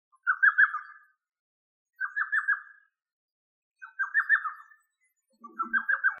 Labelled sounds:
Elf Owl (Micrathene whitneyi)
- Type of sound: call
- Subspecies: sanfordi
- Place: Sierra de las Pirras, Baja California Sur, Mexico
- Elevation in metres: 850
- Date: 2015-02-07 19:30